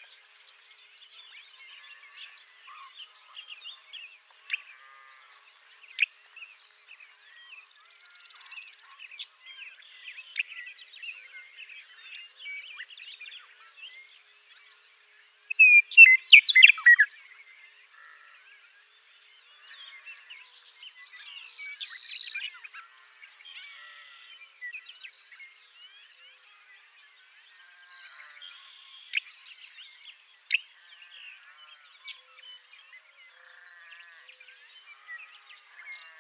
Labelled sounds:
Western Meadowlark (Sturnella neglecta)